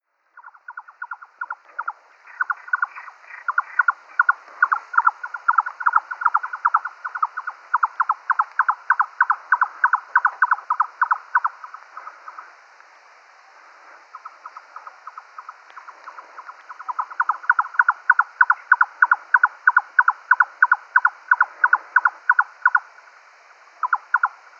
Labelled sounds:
Red-necked Nightjar (Caprimulgus ruficollis)
- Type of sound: song
- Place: El Condado (near Almonte), Huelva, Andalucía, Spain
- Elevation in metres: 30
- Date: 2018-08-03 02:24